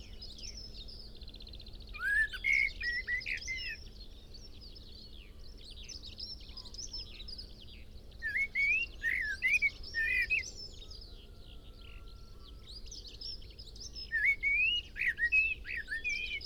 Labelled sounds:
Common Blackbird (Turdus merula)
- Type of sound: song